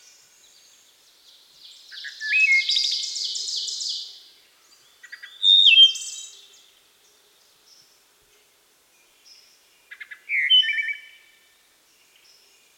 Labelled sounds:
Wood Thrush (Hylocichla mustelina)
- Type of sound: song